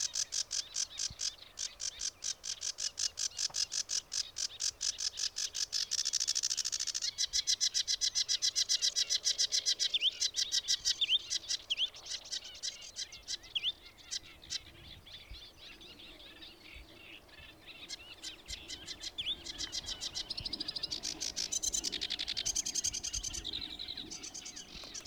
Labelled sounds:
Sedge Warbler (Acrocephalus schoenobaenus)
- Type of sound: song